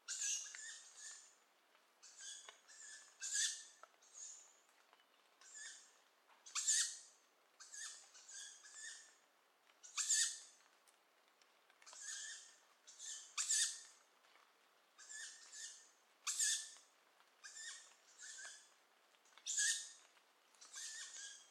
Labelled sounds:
Tawny Owl (Strix aluco)
- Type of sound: begging call